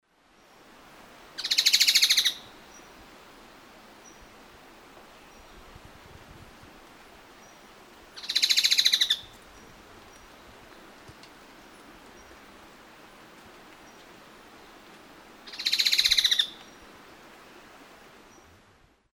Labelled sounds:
Striped Treehunter (Thripadectes holostictus)
- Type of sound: song
- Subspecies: holostictus
- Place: Napo: 'Cabañas San Isidro', 1-2 km SW Cosanga, Ecuador
- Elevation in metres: 2100